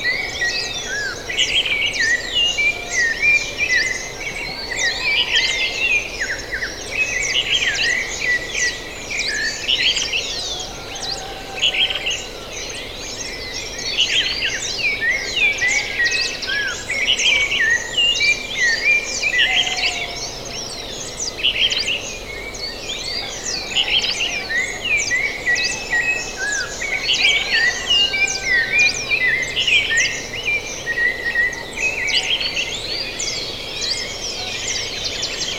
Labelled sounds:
Large Elaenia (Elaenia spectabilis)
- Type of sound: dawn song